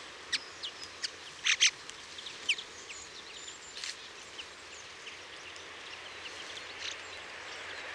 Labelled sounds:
Ring Ouzel (Turdus torquatus)
- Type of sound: flight call
- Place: Carolles, Manche, Normandie, France
- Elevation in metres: 40
- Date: 2021-10-25 09:00